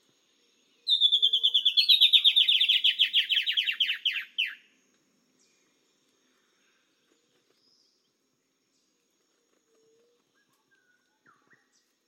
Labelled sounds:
White-bellied Antbird (Myrmeciza longipes)
- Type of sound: song
- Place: Mana Dulce, Tolima, Colombia
- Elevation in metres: 380
- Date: 2017-01-21 07:00